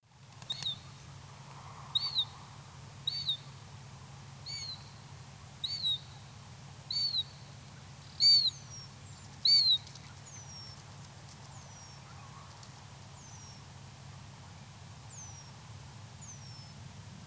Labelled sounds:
Western Marsh Harrier (Circus aeruginosus)
- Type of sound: call
- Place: Göksu deltası, Silifke, Mersin, Turkey
- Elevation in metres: 0
- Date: 2020-12-20 15:25